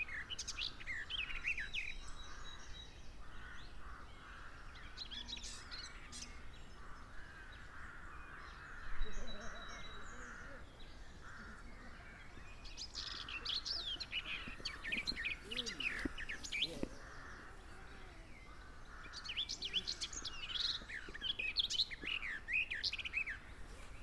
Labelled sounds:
Garden Warbler (Sylvia borin)
- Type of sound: song